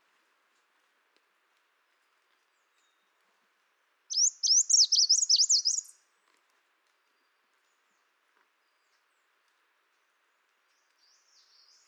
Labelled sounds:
Hartert's Leaf Warbler (Phylloscopus goodsoni)